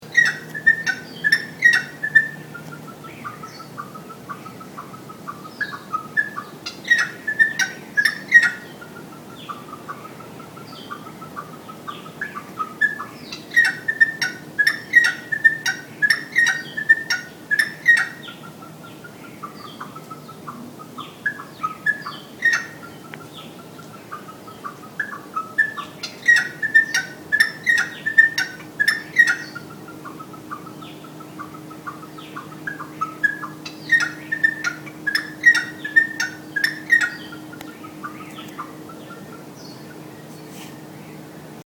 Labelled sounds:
Western Wattlebird (Anthochaera lunulata)
- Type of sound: song
- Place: Mount Lawley, Western Australia, Australia
- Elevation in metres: 30
- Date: 2014-08-05 06:30
- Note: Dawn call. This individual makes this call almost continuously for about 15-20 minutes each morning just before dawn, from the same tree, for months at a time. Great alarm clock